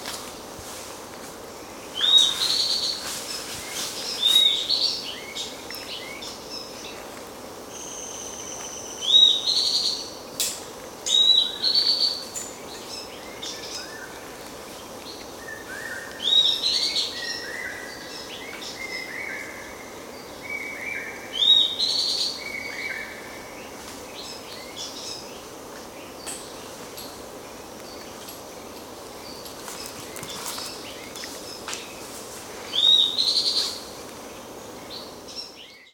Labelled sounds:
Snowy-throated Babbler (Stachyris oglei)
- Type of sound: call
- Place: Namdapha National Park, India
- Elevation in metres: 750
- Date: 2017-03-25 15:45
- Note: The whistle followed by the thriller is the Snowy-throated Babbler. There was a group of about four birds moving secretively through the bamboo. I still have the original cut which is a bit longer, but contains some talking. Same birds as XC405175